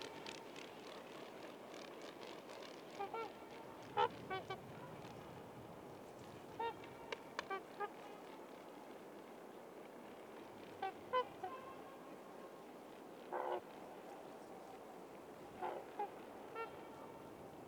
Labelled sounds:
Trumpeter Swan (Cygnus buccinator)
- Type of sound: flight call